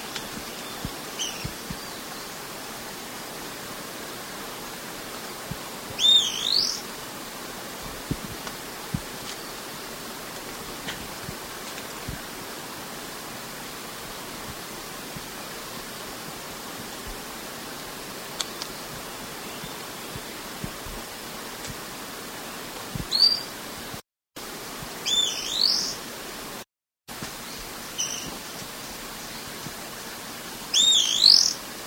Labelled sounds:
Golden-browed Chat-Tyrant (Silvicultrix pulchella)
- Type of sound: call